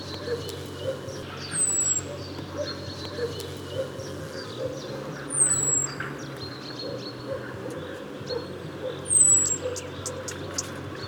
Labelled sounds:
European Robin (Erithacus rubecula)
- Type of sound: alarm call
- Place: Kolka, Latvia
- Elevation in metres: 10
- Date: 2007-04-26 19:05